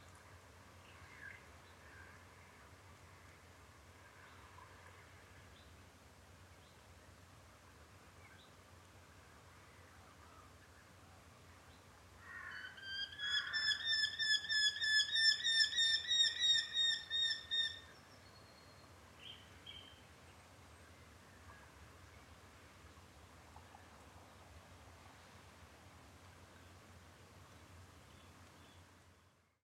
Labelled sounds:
Eurasian Hobby (Falco subbuteo)